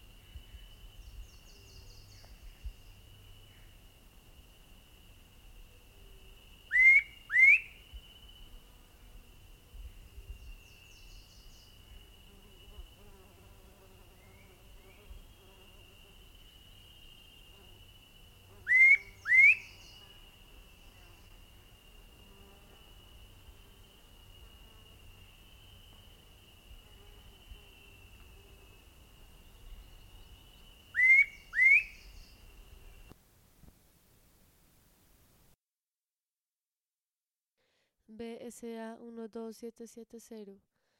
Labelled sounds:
Santa Marta Antpitta (Grallaria bangsi)
- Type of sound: song